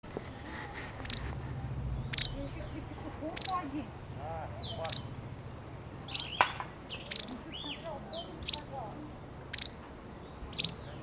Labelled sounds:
White Wagtail (Motacilla alba)
- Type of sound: call, song
- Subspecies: alba
- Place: Viktoriya, gorod Cheboksary, Chuvashia, Russian Federation
- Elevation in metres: 120
- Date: 2018-06-02 16:00